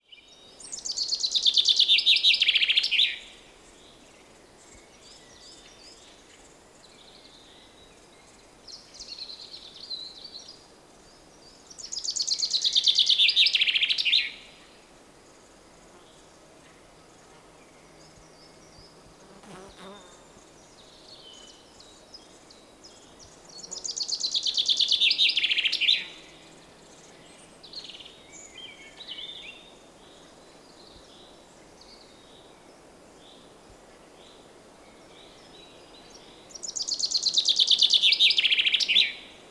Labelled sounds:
Common Chaffinch (Fringilla coelebs)
- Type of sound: song
- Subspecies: coelebs
- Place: Termes, Lozère, Languedoc-Roussillon Midi-Pyrénées, France
- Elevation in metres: 1100
- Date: 2016-06-26 17:25
- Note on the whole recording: Same bird as XC333274 and XC333275